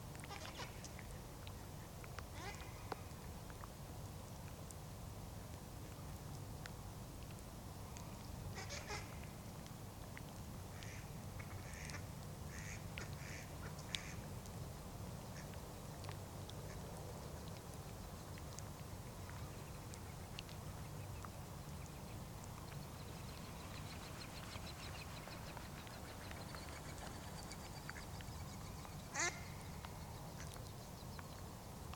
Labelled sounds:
Mallard (Anas platyrhynchos)
- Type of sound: nocturnal flight call
- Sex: female, male
- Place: Raizeux, Yvelines, Île-de-France, France
- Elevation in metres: 130
- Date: 2022-04-23 03:30